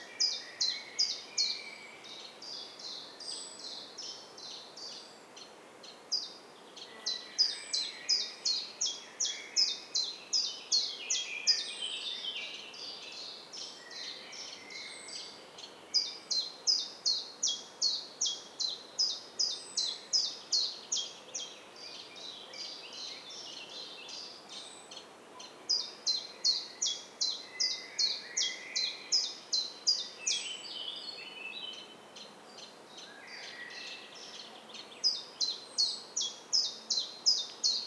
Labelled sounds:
Common Chiffchaff (Phylloscopus collybita)
- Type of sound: song